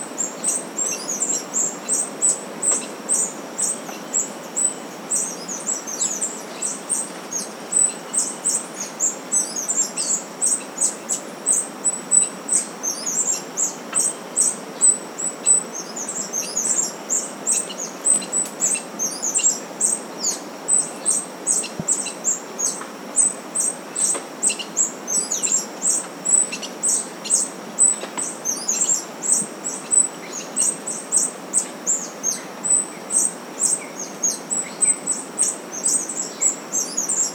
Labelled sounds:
Stripe-throated Hermit (Phaethornis striigularis)
- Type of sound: song